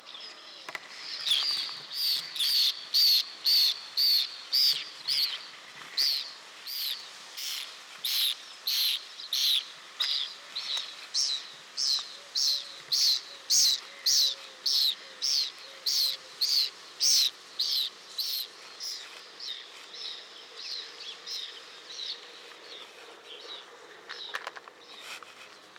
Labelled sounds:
Whiskered Tern (Chlidonias hybrida)
- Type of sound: flight call
- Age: adult
- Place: Delta de l'Ebre, Tarragona, Catalonia, Spain
- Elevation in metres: 0
- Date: 2022-09-17 09:25